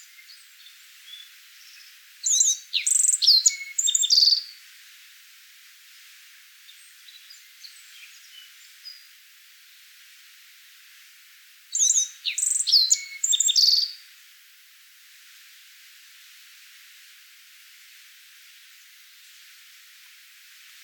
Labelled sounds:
Black-faced Bunting (Emberiza spodocephala)
- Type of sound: song